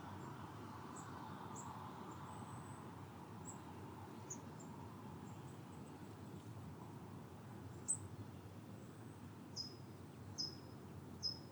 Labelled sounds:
Eurasian Blue Tit (Cyanistes caeruleus)
- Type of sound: call